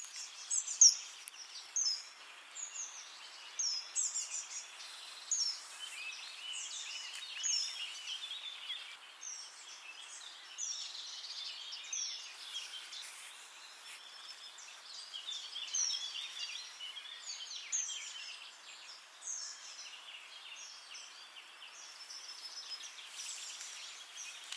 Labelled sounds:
Common Kingfisher (Alcedo atthis)